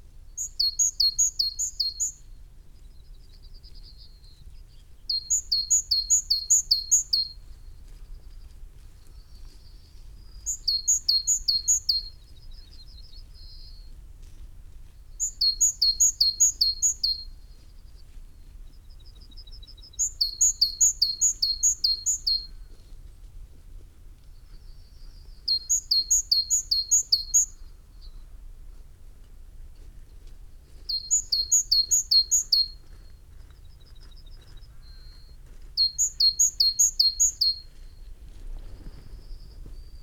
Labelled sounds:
Great Tit (Parus major)
- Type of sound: song